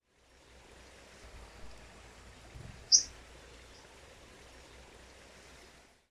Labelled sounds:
White-throated Dipper (Cinclus cinclus)
- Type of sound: alarm call, flight call
- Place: Pensalvos e Parada de Monteiros (near Parada de Monteiros), Vila Pouca de Aguiar, Vila Real, Portugal
- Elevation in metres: 500
- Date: 2021-11-10 09:00